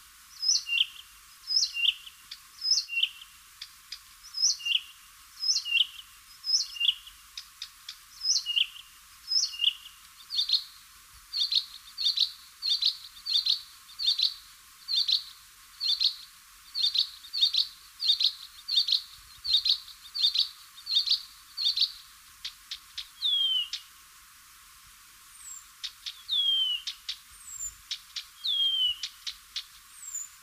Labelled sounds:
Blyth's Reed Warbler (Acrocephalus dumetorum)
- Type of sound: song